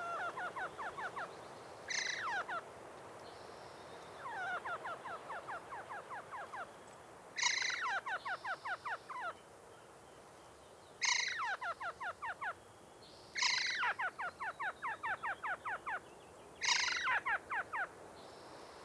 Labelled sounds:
Mountain Quail (Oreortyx pictus)
- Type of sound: call